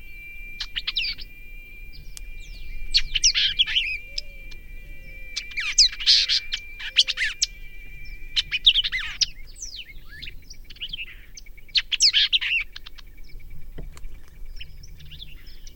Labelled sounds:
White-eyed Vireo (Vireo griseus)
- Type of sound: song